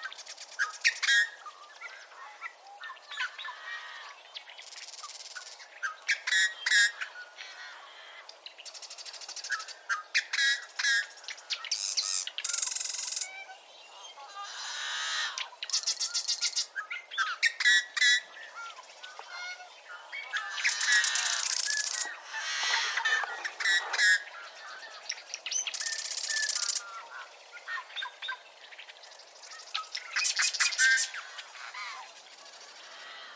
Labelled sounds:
Yellow-headed Blackbird (Xanthocephalus xanthocephalus)
- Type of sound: call